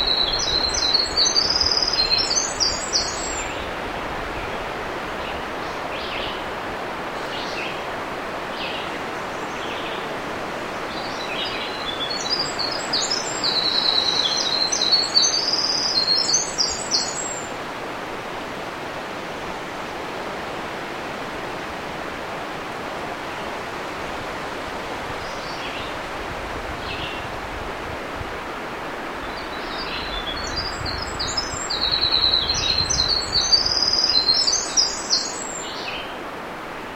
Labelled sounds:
Winter Wren (Troglodytes hiemalis)
- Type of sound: song